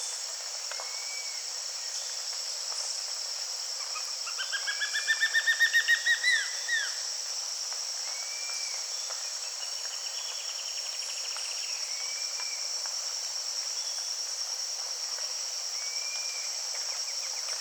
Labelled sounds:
Greyish Mourner (Rhytipterna simplex)